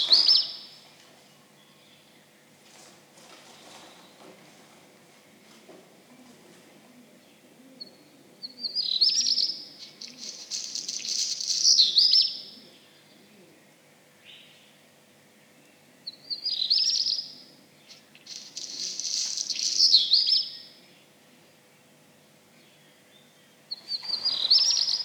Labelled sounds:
Black Redstart (Phoenicurus ochruros)
- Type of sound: song